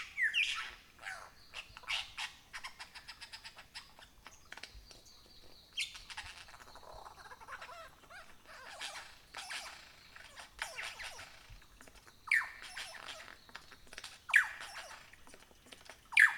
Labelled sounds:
Superb Lyrebird (Menura novaehollandiae)